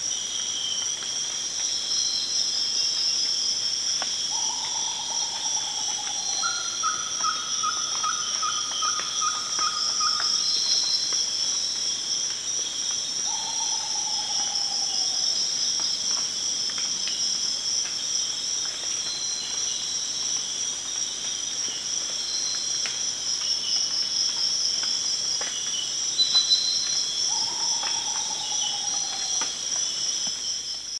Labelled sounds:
Ferruginous Pygmy Owl (Glaucidium brasilianum)
- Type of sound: song